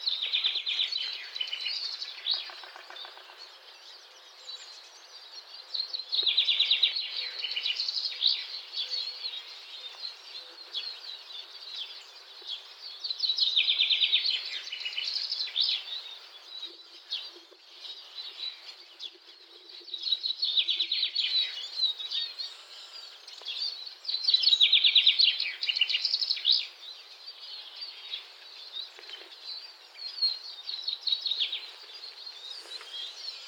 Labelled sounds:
Eurasian Siskin (Spinus spinus)